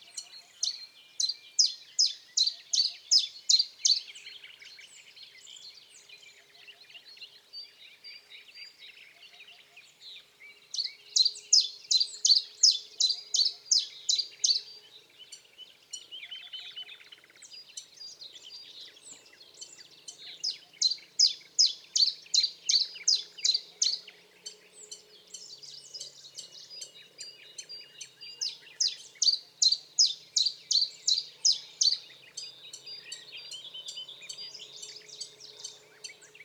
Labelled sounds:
Common Chiffchaff (Phylloscopus collybita)
- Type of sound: song